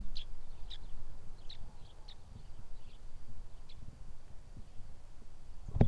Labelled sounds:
Semipalmated Sandpiper (Calidris pusilla)
- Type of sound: call
- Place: Canada do Quinhão Grande, Praia da Vitória, Azores, Portugal
- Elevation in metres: 340
- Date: 2022-09-13 19:48